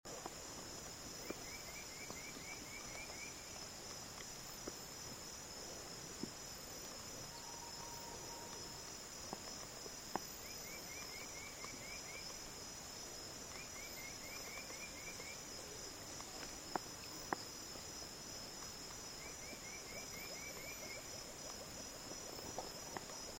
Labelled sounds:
Biak Black Flycatcher (Myiagra atra)
- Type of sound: call
- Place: Biak Island, Papua, Indonesia
- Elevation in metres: 50
- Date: 2015-06-04 09:00
- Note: Uncommon and very localised with a typical Myiagra call